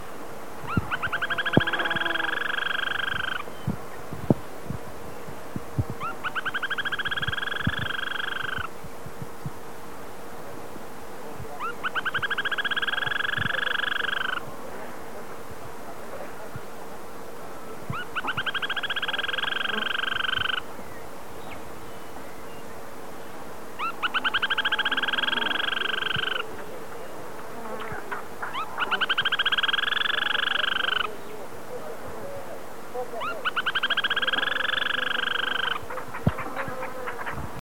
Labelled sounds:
Cinereous-breasted Spinetail (Synallaxis hypospodia)
- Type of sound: song